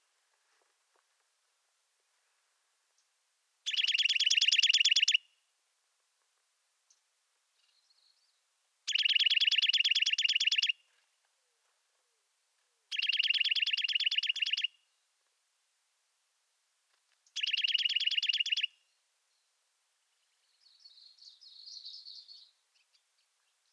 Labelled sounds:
Juniper Titmouse (Baeolophus ridgwayi)